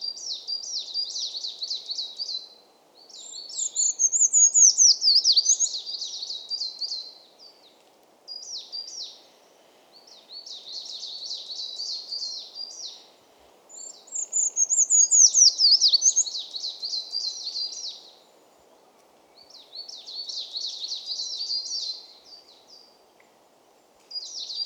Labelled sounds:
Eurasian Treecreeper (Certhia familiaris)
- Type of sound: song